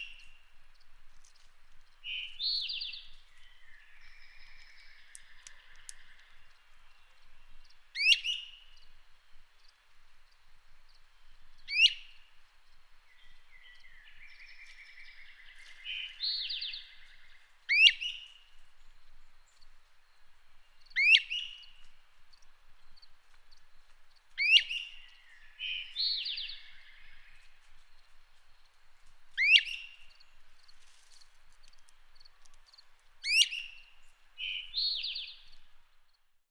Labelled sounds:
Great Crested Flycatcher (Myiarchus crinitus)
- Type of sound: call